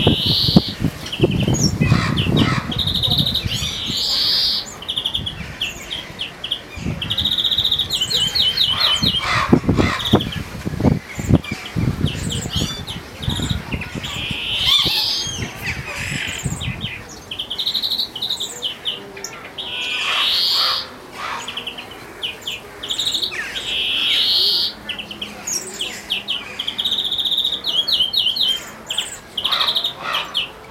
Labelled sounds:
European Greenfinch (Chloris chloris)
- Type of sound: song